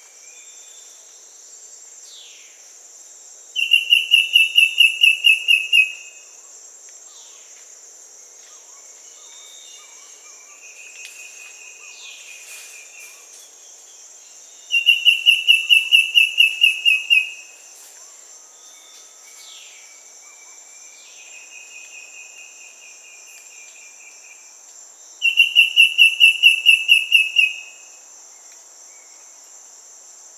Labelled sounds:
Allpahuayo Antbird (Percnostola arenarum)
- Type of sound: song